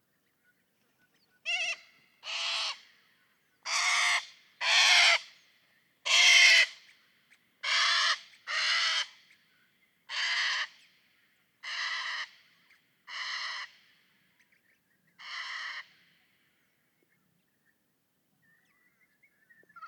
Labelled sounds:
Little Corella (Cacatua sanguinea)
- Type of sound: call